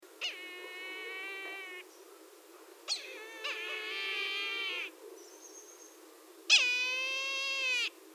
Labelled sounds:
Brahminy Kite (Haliastur indus)
- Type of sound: call, song
- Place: Aldona, North Goa, Goa, India
- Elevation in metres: 0
- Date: 2013-12-10 10:23